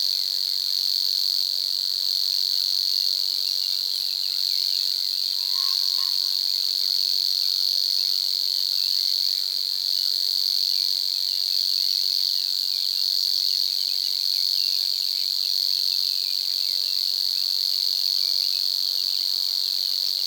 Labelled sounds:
Savi's Warbler (Locustella luscinioides)